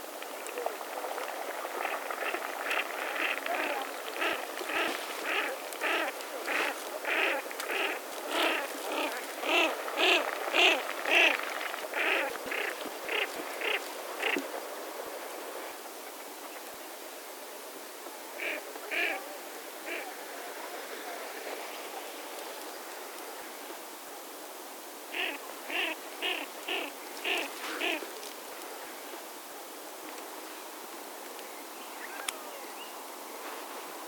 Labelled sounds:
Common Pochard (Aythya ferina)
- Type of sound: call, flight call
- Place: Momas, Pyrénées-Atlantiques, Nouvelle-Aquitaine, France
- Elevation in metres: 150
- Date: 2023-03-04 17:30
- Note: Flight calls of a small group of birds circling above the lake